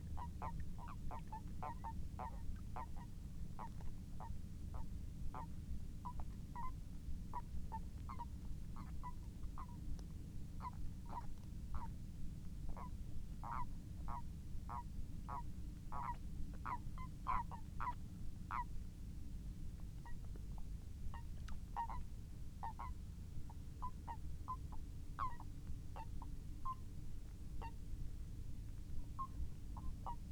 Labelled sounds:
Common Toad (Bufo bufo)
- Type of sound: advertisement call